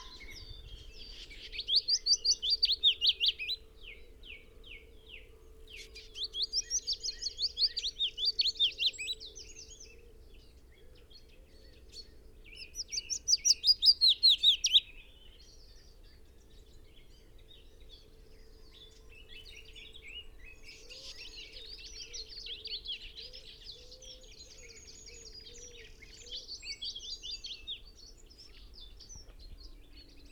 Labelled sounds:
Willow Warbler (Phylloscopus trochilus)
- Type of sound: call, song
- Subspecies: trochilus
- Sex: male
- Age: adult
- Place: Ryedale District, (near West Lutton), North Yorkshire, England, United Kingdom
- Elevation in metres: 100
- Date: 2020-04-16 07:01